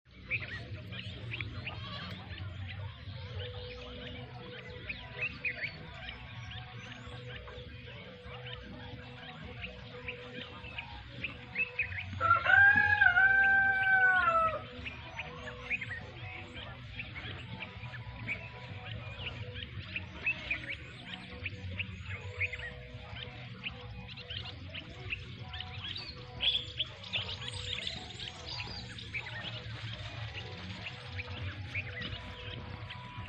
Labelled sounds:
Dark-capped Bulbul (Pycnonotus tricolor)
- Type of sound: call
- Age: adult
- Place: Mandegee farm, oloitoktok, Kenya
- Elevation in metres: 1500
- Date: 2020-11-22 08:31